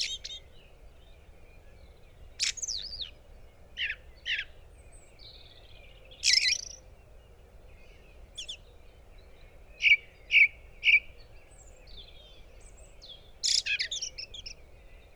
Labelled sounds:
Ring Ouzel (Turdus torquatus)
- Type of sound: song